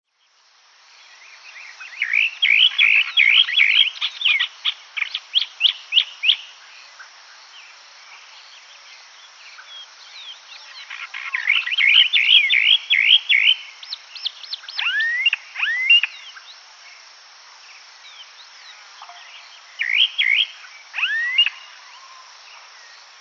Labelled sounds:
Chalk-browed Mockingbird (Mimus saturninus)
- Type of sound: song
- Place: Teyucuare, Misiones, Argentina
- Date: 1995-11-16